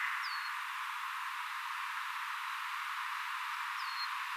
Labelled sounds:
Coal Tit (Periparus ater)
- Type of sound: call
- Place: Baikal Ringing Station, Tankhoy, Irkutsk, Russian Federation
- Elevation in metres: 440
- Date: 2018-05-22 07:24